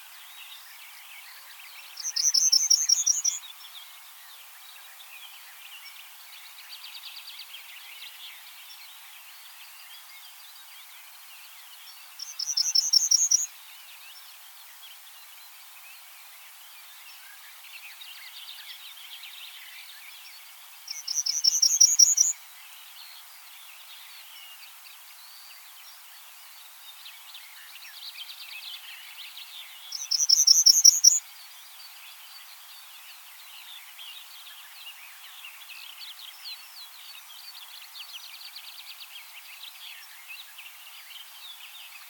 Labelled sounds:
Yellowhammer (Emberiza citrinella)